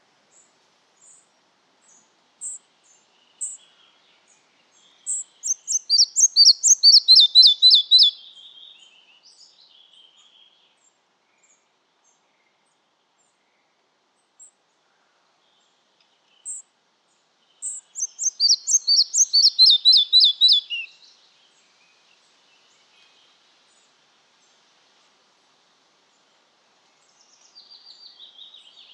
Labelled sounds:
Red-breasted Flycatcher (Ficedula parva)
- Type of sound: song